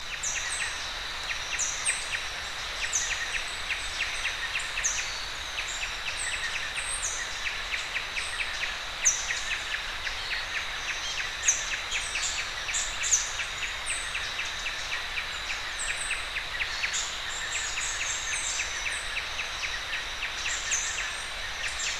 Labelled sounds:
Rufous-margined Antwren (Herpsilochmus rufimarginatus)
- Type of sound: call
- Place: Boa Nova humid area, Bahia, Brazil
- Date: 2004-02-06 09:00
- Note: ID certainty 90%. (Archiv. tape 309 side A track 12 seq. B)